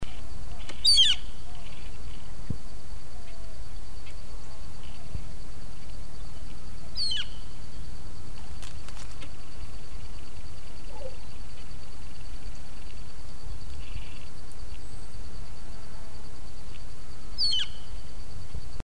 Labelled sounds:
Gilded Flicker (Colaptes chrysoides)
- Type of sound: call
- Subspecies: chrysoides
- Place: Punta Arena, Baja Sur, Mexico
- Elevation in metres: 10
- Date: 2007-03-20 18:40
- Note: GPS 23° 32.67S7’ 110° 05.798’; dove sp., dog